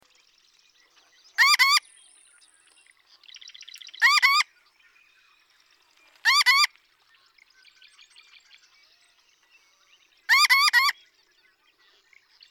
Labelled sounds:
Marbled Godwit (Limosa fedoa)
- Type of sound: call
- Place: Lostwood National Wildlife Refuge, Burke Co., North Dakota, United States
- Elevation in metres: 700
- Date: 2012-06-08 05:30
- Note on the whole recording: natural vocalizations; calls from three different individuals alarmed by our presence, on high-quality tall-grass prairie